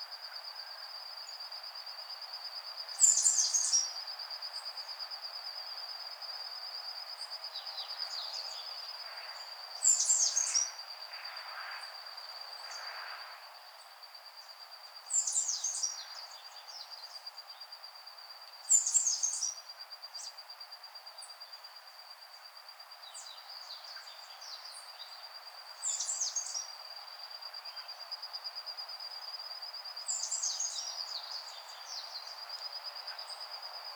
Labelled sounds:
Dull-colored Grassquit (Asemospiza obscura)
- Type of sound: song
- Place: Universidad del Quindío, Armenia, Quindio, Colombia
- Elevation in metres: 1500
- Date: 2007-11-07 08:10
- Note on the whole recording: Ref OHM003B 0124. Un individuo en pastizal alto, expuesto en espinga. 20m del mic. Vocalizacion natural